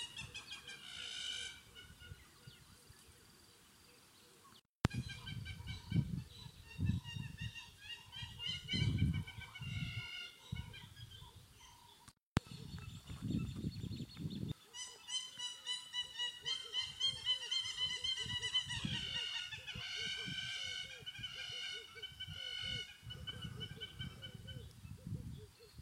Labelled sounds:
Hamerkop (Scopus umbretta)
- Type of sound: song